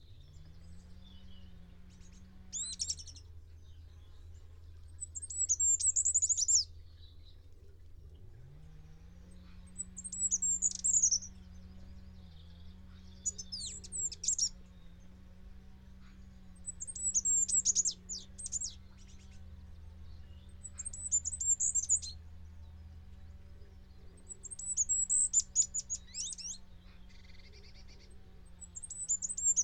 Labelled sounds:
Goldcrest (Regulus regulus)